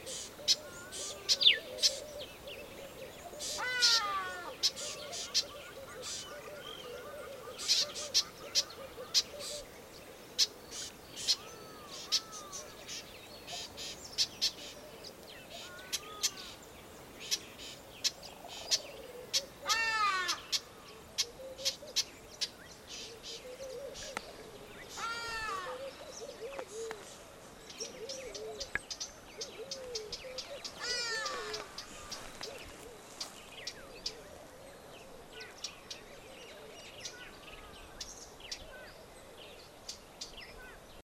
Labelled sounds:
Eastern Olivaceous Warbler (Iduna pallida)
- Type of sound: call
- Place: East Shewa, Oromia, Ethiopia
- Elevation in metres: 1600
- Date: 2015-01-12 07:13